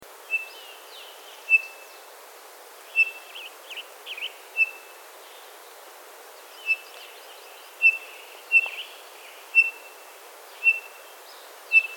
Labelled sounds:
Townsend's Solitaire (Myadestes townsendi)
- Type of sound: call
- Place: Echo Canyon Road, Archuleta Co., Colorado, United States
- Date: 2007-07-03 09:30